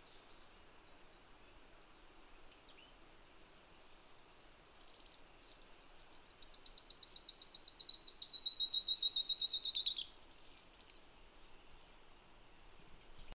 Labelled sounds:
Marcapata Spinetail (Cranioleuca marcapatae)
- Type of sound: song